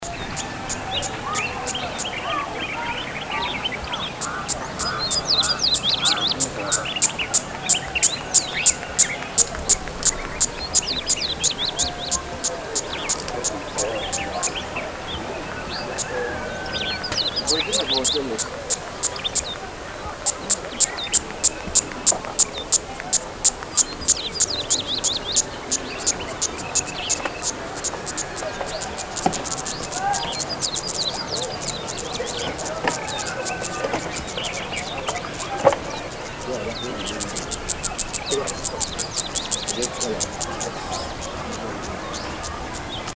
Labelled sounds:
Pectoral-patch Cisticola (Cisticola brunnescens)
- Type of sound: song
- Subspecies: lynesi
- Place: Njotin agricultural fields 1, Njotin, Cameroon
- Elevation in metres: 2300
- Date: 2012-04-05
- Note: Two birds doing display flight above the fields